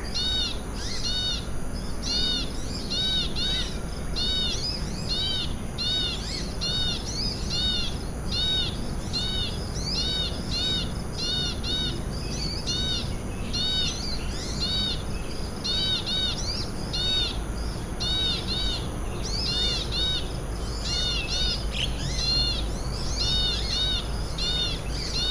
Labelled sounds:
Yellow-bellied Prinia (Prinia flaviventris)
- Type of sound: call